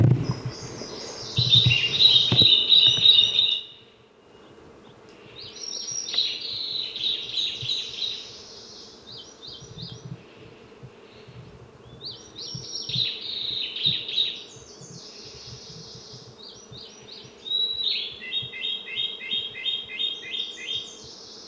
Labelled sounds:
Blue-and-white Flycatcher (Cyanoptila cyanomelana)
- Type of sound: song
- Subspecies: intermedia
- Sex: male
- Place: Baxianshan, Tianjin, Tianjin Shi, China
- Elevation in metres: 700
- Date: 2023-06-08 07:30
- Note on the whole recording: An individual with VERY similar vocalization to Zappey's Flycatcher. Photographed by Mo Xunqiang in the mean time